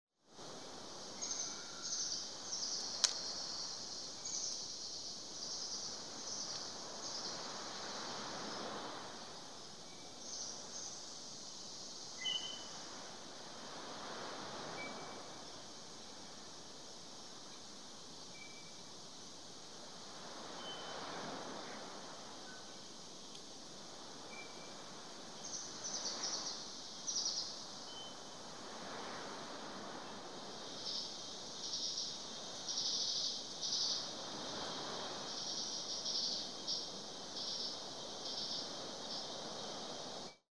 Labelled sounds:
Yellowhead (Mohoua ochrocephala)
- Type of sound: call
- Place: Ulva Island, New Zealand
- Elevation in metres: 50
- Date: 2018-07-03 16:00
- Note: Extracted from soundscape (unattended recorder). Yellowheads seen at the same spot, however. Moving left to right on the soundstage with NZ Bellbird interlude. Some EQ applied to reduce confounding noise